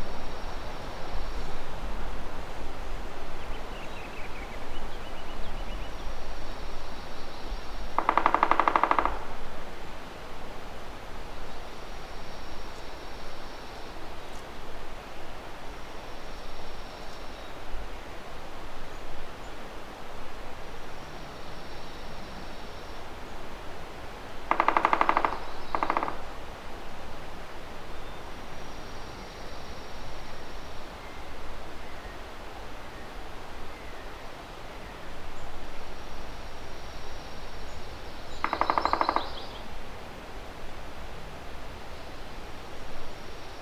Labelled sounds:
American Three-toed Woodpecker (Picoides dorsalis)
- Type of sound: drumming